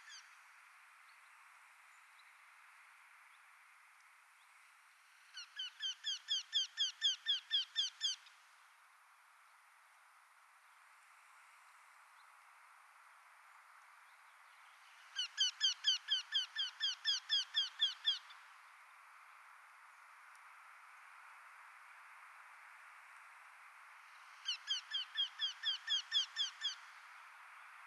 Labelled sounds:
Eurasian Wryneck (Jynx torquilla)
- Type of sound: song